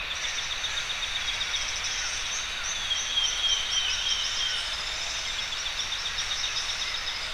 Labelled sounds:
Chestnut-crowned Becard (Pachyramphus castaneus)
- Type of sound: song
- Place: Boa Nova humid area, Bahia, Brazil
- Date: 2004-02-06 06:30
- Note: ID certainty 100%. (Archiv. tape 308 side B track 26 seq. A)